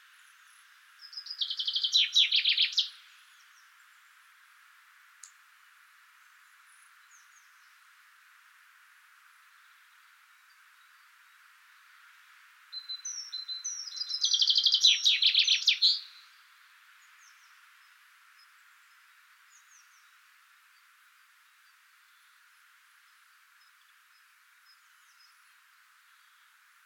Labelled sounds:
Common Chaffinch (Fringilla coelebs)
- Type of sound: song